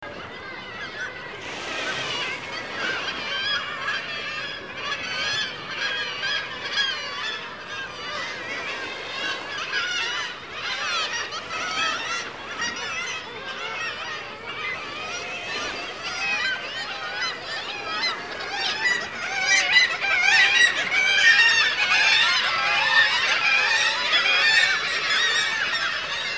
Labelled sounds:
Black-legged Kittiwake (Rissa tridactyla)
- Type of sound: call
- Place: Suðureyri, Westfjords, Iceland
- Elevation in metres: 500
- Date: 1996-06-12